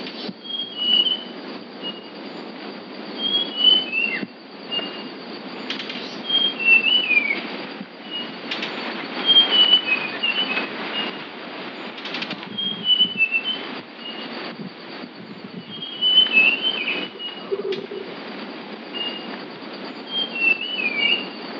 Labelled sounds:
Sulawesi Blue Flycatcher (Cyornis omissus)